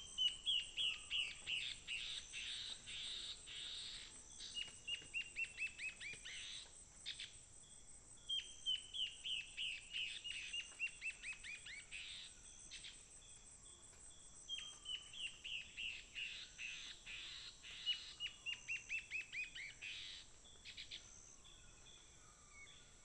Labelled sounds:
Peruvian Warbling Antbird (Hypocnemis peruviana)
- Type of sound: song